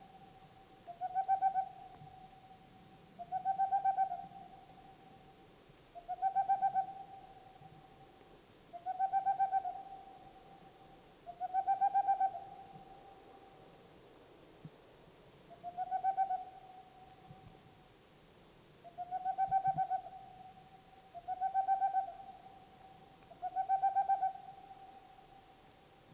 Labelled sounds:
Boreal Owl (Aegolius funereus)
- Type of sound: song